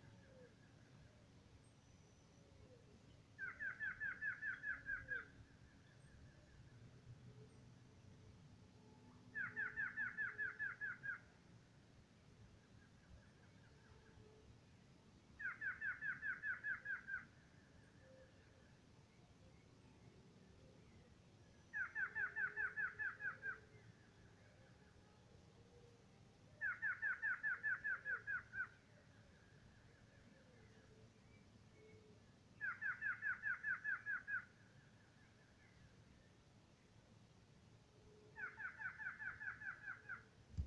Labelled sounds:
Variable Antshrike (Thamnophilus caerulescens)
- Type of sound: song